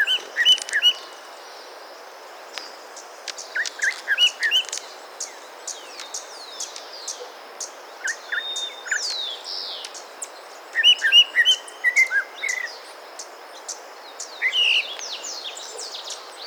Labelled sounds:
Tropical Mockingbird (Mimus gilvus)
- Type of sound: song